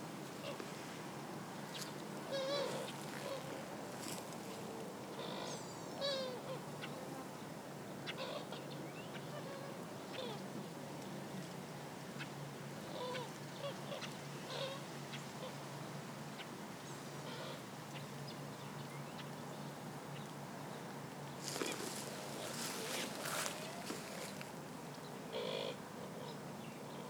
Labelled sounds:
Common Gallinule (Gallinula galeata)
- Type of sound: call
- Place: J.N. "Ding" Darling National Park, Sanibel Island, Florida, United States
- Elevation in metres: 0
- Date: 2017-02-03 09:00